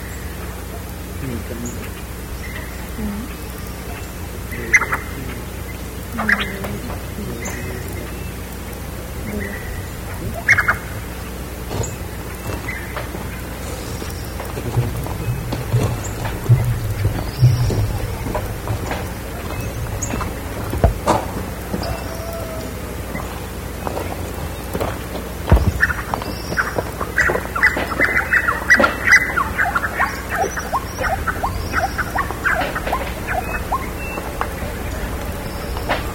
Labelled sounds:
Bicolored Wren (Campylorhynchus griseus)
- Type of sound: song